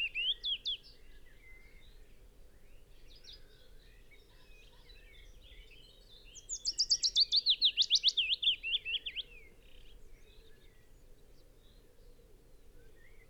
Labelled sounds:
Willow Warbler (Phylloscopus trochilus)
- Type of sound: song